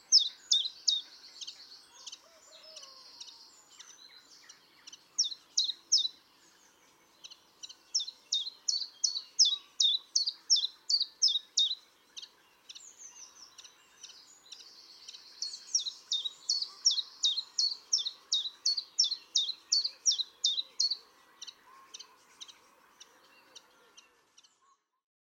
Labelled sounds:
Common Chiffchaff (Phylloscopus collybita)
- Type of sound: song